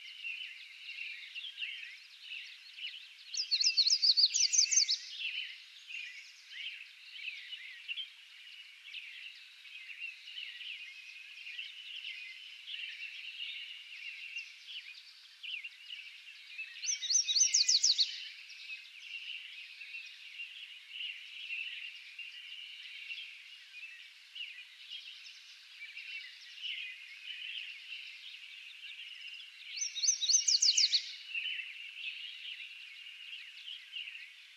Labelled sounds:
American Yellow Warbler (Setophaga aestiva)
- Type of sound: dawn song